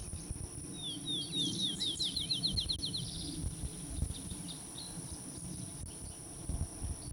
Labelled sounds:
Field Sparrow (Spizella pusilla)
- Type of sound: song
- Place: 4 (near Mansfield), Red River Parish, Louisiana, United States
- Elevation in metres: 40
- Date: 2013-05-11 13:30
- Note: Breeding